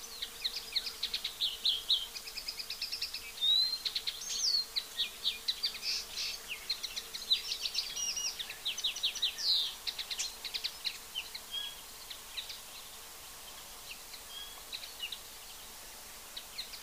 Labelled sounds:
Common Linnet (Linaria cannabina)